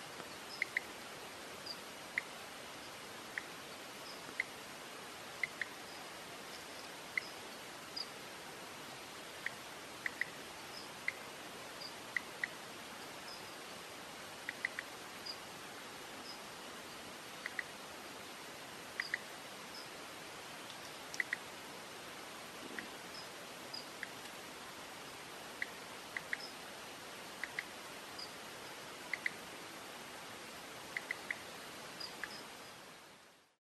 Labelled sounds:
Elegant Crescentchest (Melanopareia elegans)
- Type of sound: call